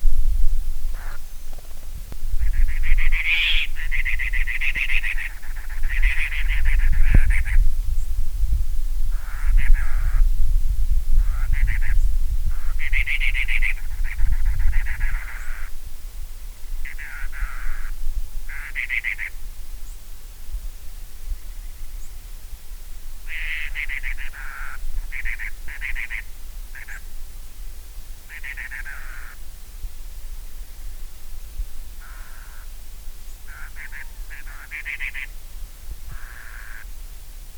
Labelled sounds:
Cactus Wren (Campylorhynchus brunneicapillus)